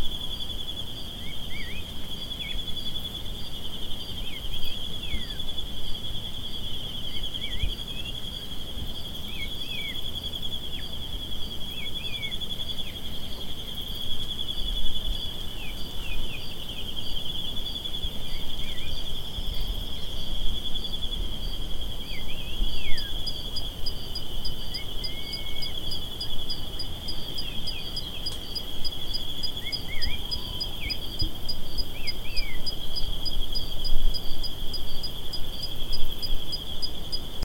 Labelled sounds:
Great Thrush (Turdus fuscater)
- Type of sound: call